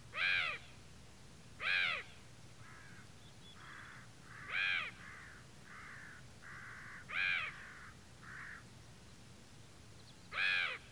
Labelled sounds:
Northern Raven (Corvus corax)
- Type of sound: call